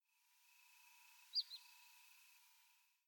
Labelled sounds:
Wood Sandpiper (Tringa glareola)
- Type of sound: nocturnal flight call
- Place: Cassen, Landes, Nouvelle-Aquitaine, France
- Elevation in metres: 50
- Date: 2020-08-24 23:10
- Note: high pass filter (1500 Hz, 12db), fade in, fade out, amplification +10 db